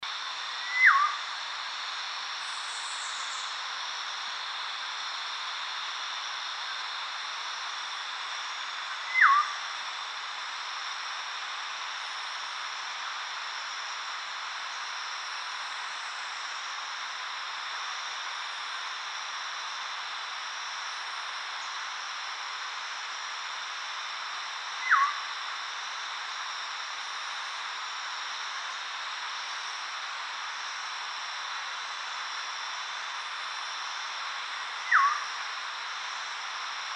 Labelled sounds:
Philippine Oriole (Oriolus steerii)
- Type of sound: song
- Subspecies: samarensis
- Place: Ulot River, Paranas, Samar National Park, Eastern Visayas, Philippines
- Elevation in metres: 140
- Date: 2020-02-25 14:44